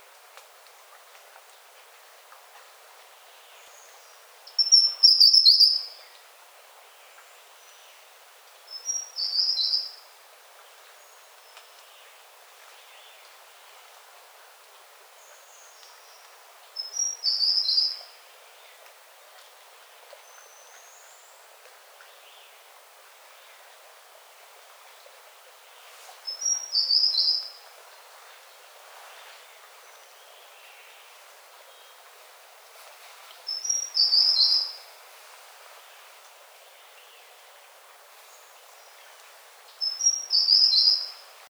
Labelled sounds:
Taiwan Cupwing (Pnoepyga formosana)
- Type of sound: song